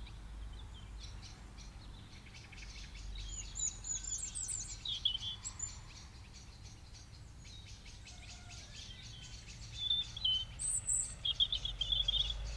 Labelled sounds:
European Robin (Erithacus rubecula)